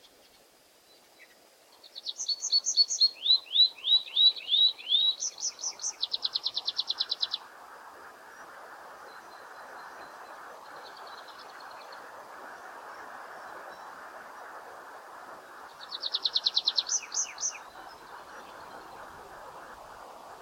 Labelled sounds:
Semicollared Flycatcher (Ficedula semitorquata)
- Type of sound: song